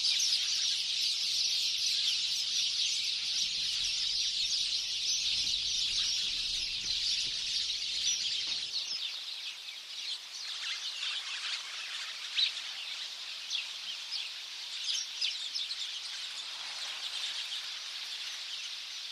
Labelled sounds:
Spanish Sparrow (Passer hispaniolensis)